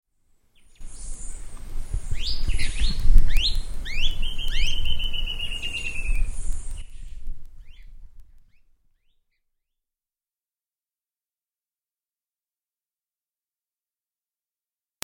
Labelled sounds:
Olivaceous Woodcreeper (Sittasomus griseicapillus)
- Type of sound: song
- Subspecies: sylviellus
- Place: Parque Estadual Itaberaba - Guarulhos, SP, Brazil
- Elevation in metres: 1050
- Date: 2010-01-25 09:20